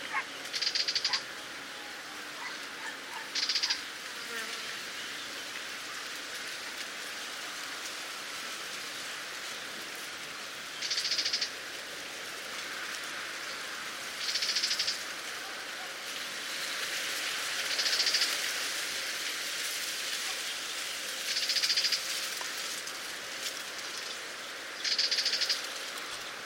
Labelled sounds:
Sardinian Warbler (Curruca melanocephala)
- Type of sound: call
- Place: Gerani, Chania, Crete, Greece
- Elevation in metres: 5
- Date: 2013-05-09 07:00
- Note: Bird was calling in tall reed (Ab. 3 mtrs high) but could not spot the bird. Several E. Blackcap and Cetti's warbler around in the area. Main pitch ab. 5Khz in this call is similar to Sardinian warbler recordings, but very similar to H. polyglotta